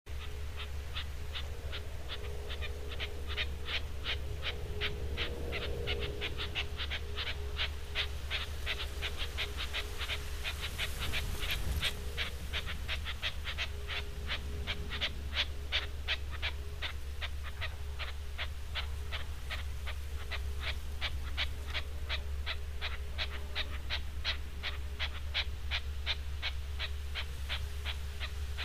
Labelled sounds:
Red-legged Partridge (Alectoris rufa)
- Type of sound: call
- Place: Sierra Norte de Sevilla (near Gerena), Sevilla, Andalucía, Spain
- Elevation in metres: 60
- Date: 2017-04-06